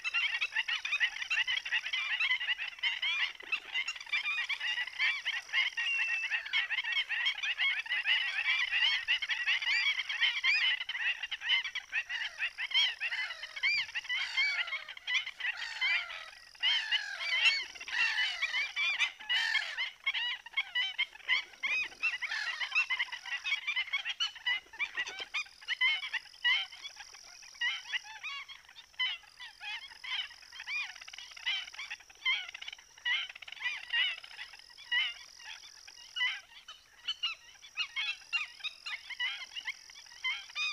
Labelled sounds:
Black-winged Stilt (Himantopus himantopus)